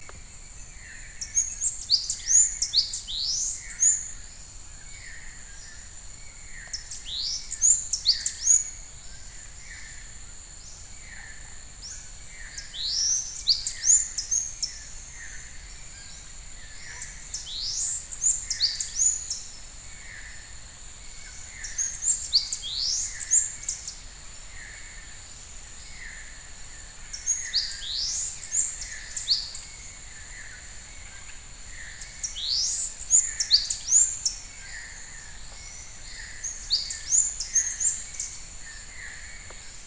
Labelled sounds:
Bananaquit (Coereba flaveola)
- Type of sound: song
- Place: Balneario Subucual, Sucre, Venezuela
- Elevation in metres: 0
- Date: 2003-07-30 17:00
- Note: ID certainty 100%. (Archiv. tape 174 side A track 34 seq. A)